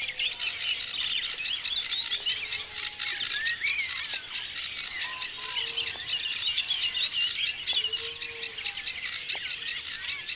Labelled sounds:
Sedge Warbler (Acrocephalus schoenobaenus)